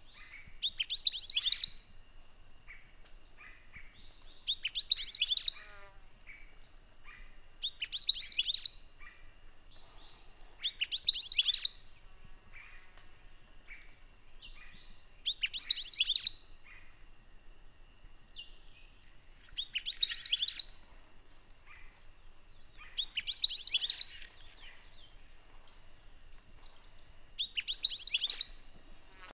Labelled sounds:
Plumbeous Euphonia (Euphonia plumbea)